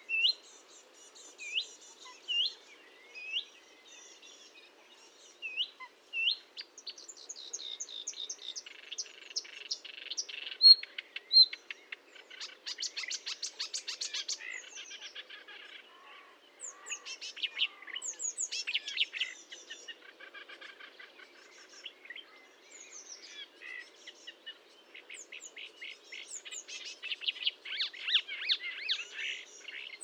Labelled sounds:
Marsh Warbler (Acrocephalus palustris)
- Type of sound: song